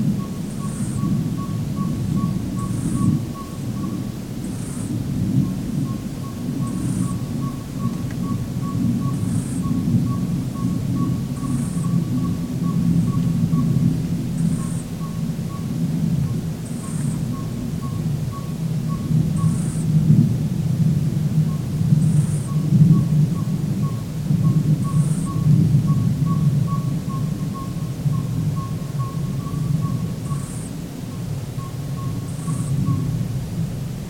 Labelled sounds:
Northern Saw-whet Owl (Aegolius acadicus)